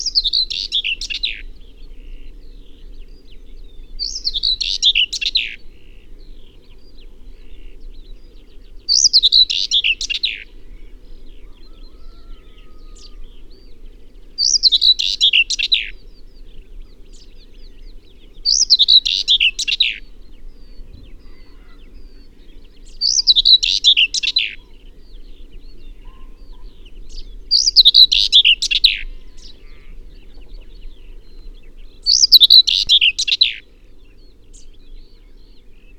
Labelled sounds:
Common Whitethroat (Curruca communis)
- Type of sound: song
- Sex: male
- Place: Ryedale District (near Helperthorpe), North Yorkshire, England, United Kingdom
- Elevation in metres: 80
- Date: 2009-05-30 05:27